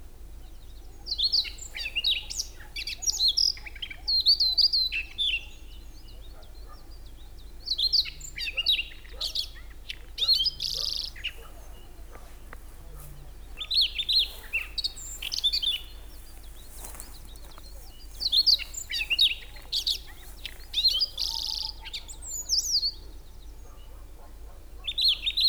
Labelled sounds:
Siberian Rubythroat (Calliope calliope)
- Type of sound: song